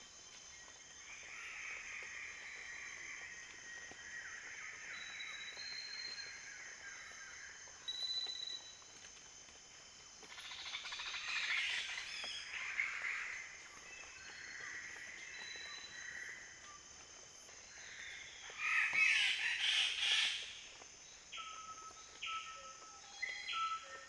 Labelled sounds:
Standardwing (Semioptera wallacii)
- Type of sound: song